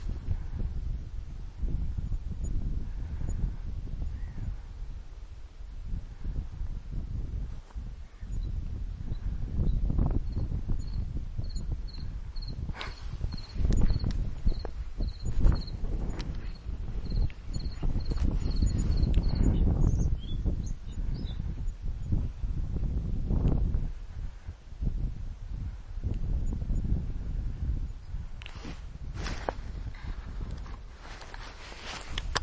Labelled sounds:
Bluethroat (Luscinia svecica)
- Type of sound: song
- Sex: male
- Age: adult
- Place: Gmina Spytkowice (near Spytkowice), Powiat wadowicki, Małopolskie, Poland
- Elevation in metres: 220
- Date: 2021-04-25 11:15
- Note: another Luscinia svecica, also in reeds